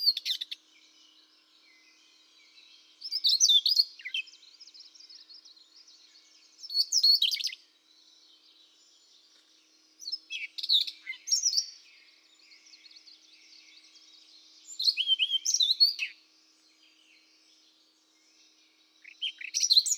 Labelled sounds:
Siberian Rubythroat (Calliope calliope)
- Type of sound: song